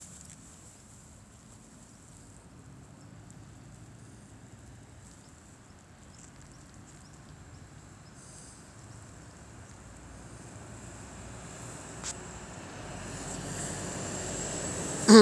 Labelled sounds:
Black Redstart (Phoenicurus ochruros)
- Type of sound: alarm call, call
- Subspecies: gibraltariensis
- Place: Kęty, Powiat oświęcimski, Małopolskie, Poland
- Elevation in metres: 280
- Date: 2023-10-10 16:47